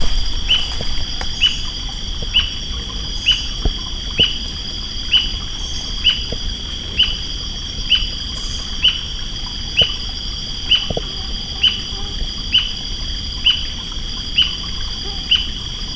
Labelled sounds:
Brasilia Tapaculo (Scytalopus novacapitalis)
- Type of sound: song
- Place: Fazenda Água Limpa, Brasilia, Distrito Federal, Brazil
- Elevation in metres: 1100
- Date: 2019-11-28 07:30